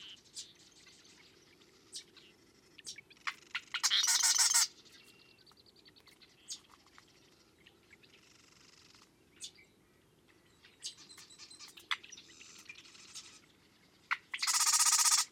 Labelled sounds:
Marsh Wren (Cistothorus palustris)
- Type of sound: song